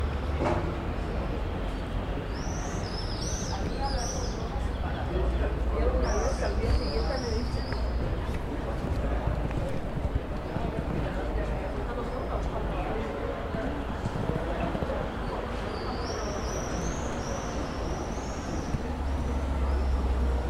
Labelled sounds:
Common Swift (Apus apus)
- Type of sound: call
- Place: Tarragonès (near Tarragona), Tarragona, Catalunya, Spain
- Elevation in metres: 40
- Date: 2020-06-12 11:00